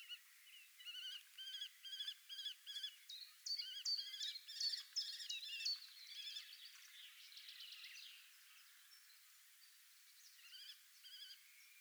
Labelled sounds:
Common Kestrel (Falco tinnunculus)
- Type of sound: alarm call, call
- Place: Kerlouan, France
- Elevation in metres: 10
- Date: 2023-04-25 20:30